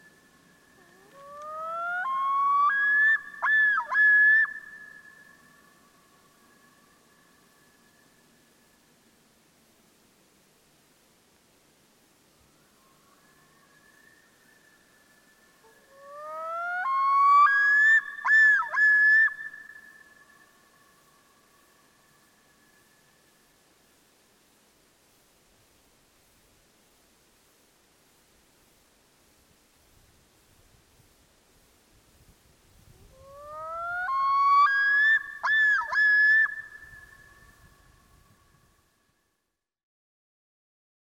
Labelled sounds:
Common Loon (Gavia immer)
- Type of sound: call
- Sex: male
- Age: adult
- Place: Roche Lake Camping Area, Thompson-Nicola, British Columbia, Canada
- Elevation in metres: 1100
- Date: 1992-04-03 09:00
- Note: Two Sennheiser Mics with Marantz cassette recorder